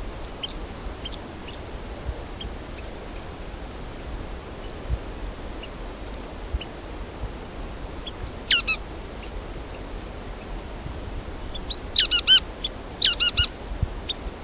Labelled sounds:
Brown-headed Nuthatch (Sitta pusilla)